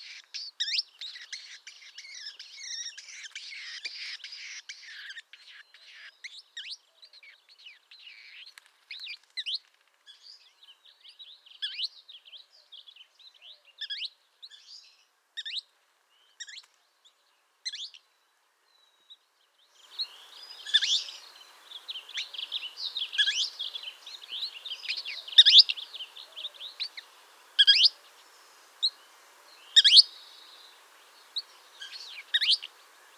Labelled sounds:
Thick-billed Kingbird (Tyrannus crassirostris)